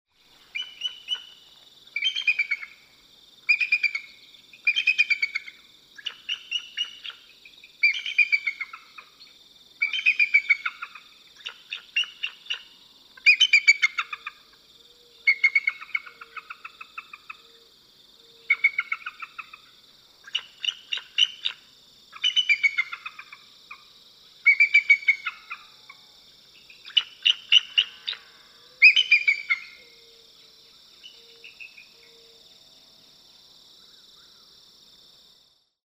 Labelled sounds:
Bald Eagle (Haliaeetus leucocephalus)
- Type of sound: call
- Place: River Lakes Conservation Area near Viera, Brevard Co, Florida, United States
- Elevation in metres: 0
- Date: 2018-03-30 06:26
- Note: two near nest site, I only saw a silhouette of one by nest during this recording at dawn, though they would have to be the parents (adults)